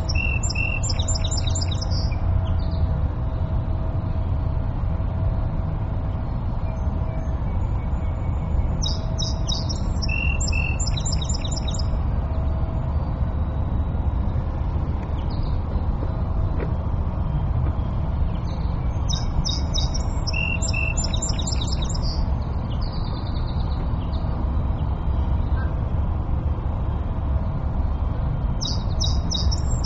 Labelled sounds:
Song Sparrow (Melospiza melodia)
- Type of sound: song